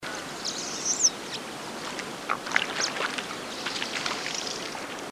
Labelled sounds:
Blue-and-white Swallow (Pygochelidon cyanoleuca)
- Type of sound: flight call
- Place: Imbabura: Lago San Pablo, Ecuador
- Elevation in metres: 2687
- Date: 2015-10-11 10:30